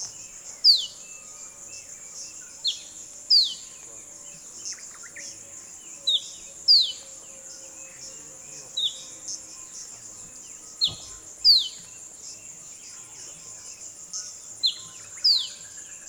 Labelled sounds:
Amethyst Sunbird (Chalcomitra amethystina)
- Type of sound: call